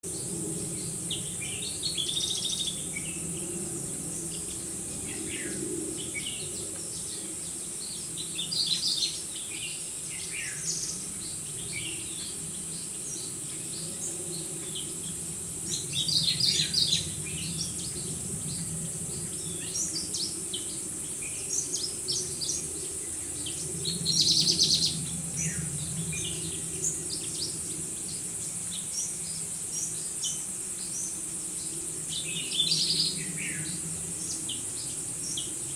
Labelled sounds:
Grey-crowned Warbler (Phylloscopus tephrocephalus)
- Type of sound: call, song
- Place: Tatkon, Yamethin, Naypyidaw Union Territory, Myanmar
- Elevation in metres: 440
- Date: 2015-10-28 09:00